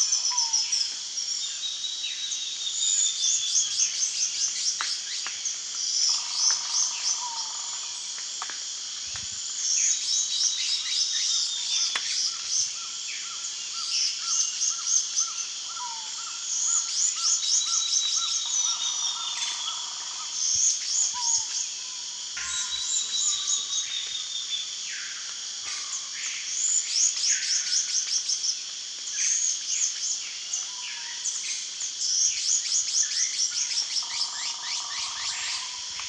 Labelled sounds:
White-eyed Stipplethroat (Epinecrophylla leucophthalma)